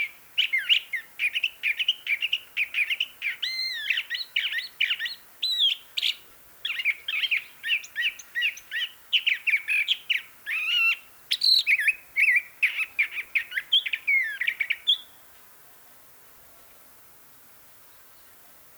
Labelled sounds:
Curve-billed Thrasher (Toxostoma curvirostre)
- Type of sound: song